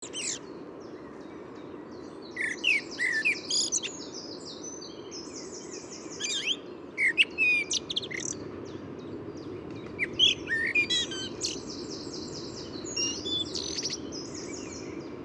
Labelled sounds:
Common Blackbird (Turdus merula)
- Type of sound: song
- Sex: male
- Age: adult
- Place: Paris, Arrondissement de Paris, Île-de-France, France
- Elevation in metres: 50
- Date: 2020-03-08 07:30